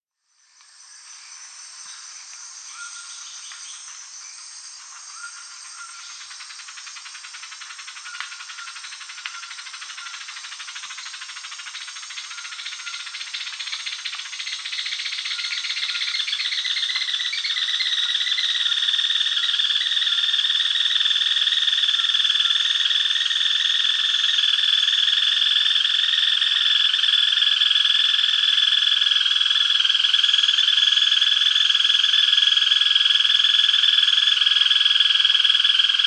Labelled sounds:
Chestnut-winged Hookbill (Ancistrops strigilatus)
- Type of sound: song
- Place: Pantiacolla Lodge, Madre de Dios, Peru
- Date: 2009-07-28 16:30
- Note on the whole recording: ID certainty 100%. (Archiv. tape 546 side A track 31 seq. A)